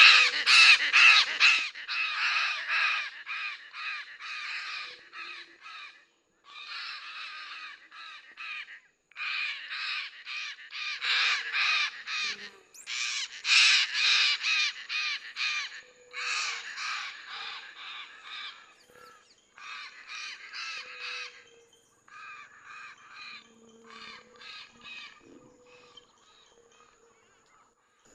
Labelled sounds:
Chestnut-fronted Macaw (Ara severus)
- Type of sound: call